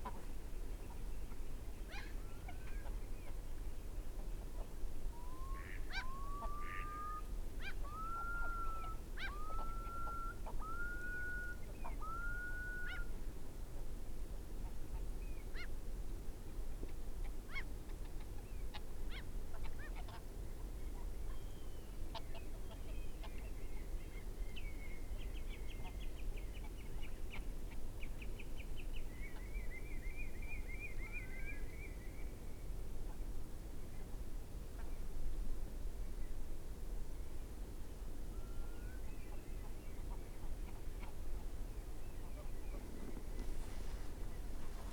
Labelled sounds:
Greylag Goose (Anser anser)
- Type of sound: call